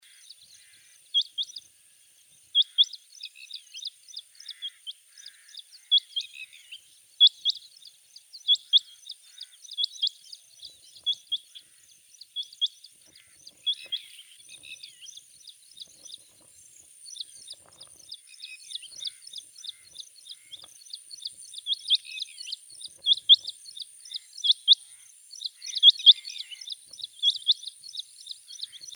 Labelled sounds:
Rain Quail (Coturnix coromandelica)
- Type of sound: song
- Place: Divar island(Divadi), North Goa, Goa, India
- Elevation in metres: 0
- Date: 2014-07-13 09:00